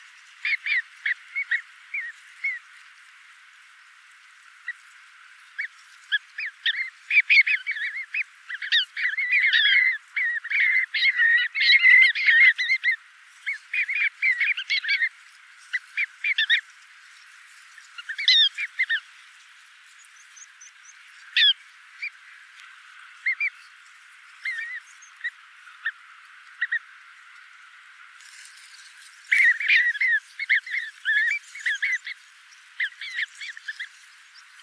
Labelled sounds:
European Golden Plover (Pluvialis apricaria)
- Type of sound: call
- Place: Grosseto, Provincia di Grosseto, Toscana, Italy
- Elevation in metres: 0
- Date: 2014-12-01 17:30